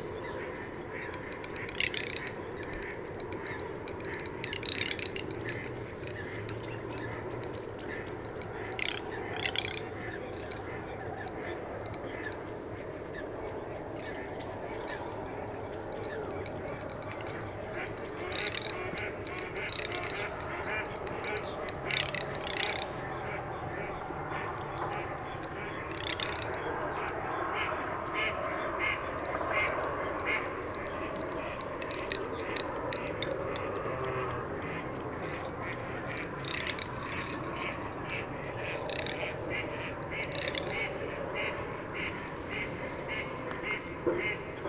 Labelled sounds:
Garganey (Spatula querquedula)
- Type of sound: song